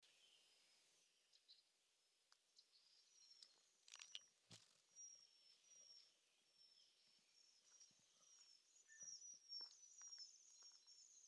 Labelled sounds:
Japanese Waxwing (Bombycilla japonica)
- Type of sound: call
- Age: adult
- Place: Haiwan Forest Park, Fengxian, Shanghai, China
- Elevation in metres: 0
- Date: 2020-04-25 10:36